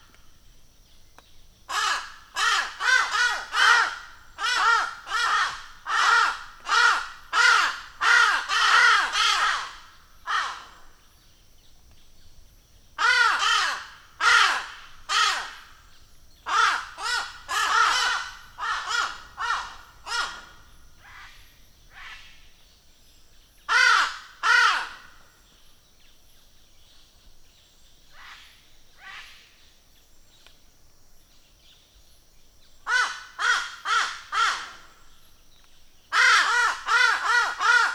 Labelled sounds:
White-billed Crow (Corvus woodfordi)
- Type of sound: call